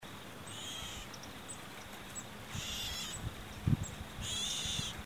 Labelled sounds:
Grey Catbird (Dumetella carolinensis)
- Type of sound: call
- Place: St. Marks NWR, Wakulla County, Florida, United States
- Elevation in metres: 0
- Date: 2022-02-27 07:19